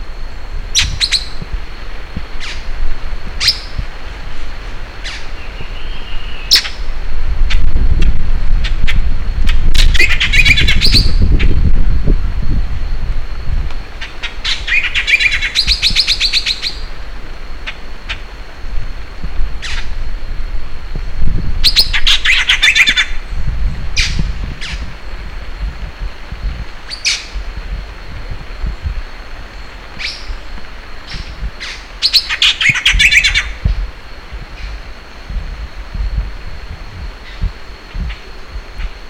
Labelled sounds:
Black-headed Saltator (Saltator atriceps)
- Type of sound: call